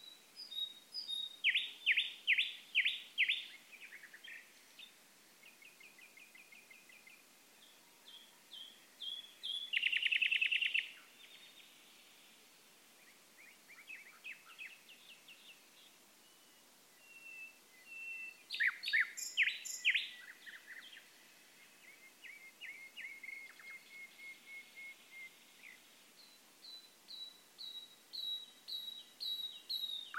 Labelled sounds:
Common Nightingale (Luscinia megarhynchos)
- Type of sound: song